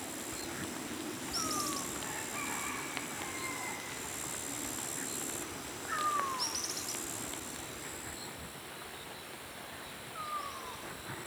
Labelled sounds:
Collared Forest Falcon (Micrastur semitorquatus)
- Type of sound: song
- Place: Quebrada Madrigal, Cambao, Cundinamarca, Colombia
- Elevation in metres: 220
- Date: 2022-08-06 05:30
- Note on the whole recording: DCB 852-8